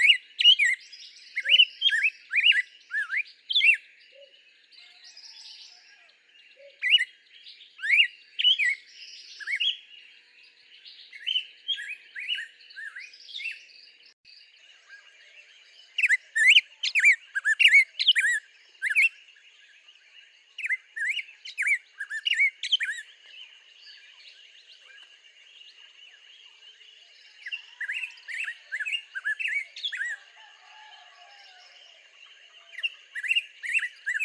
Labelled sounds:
Yellow Grosbeak (Pheucticus chrysopeplus)
- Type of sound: song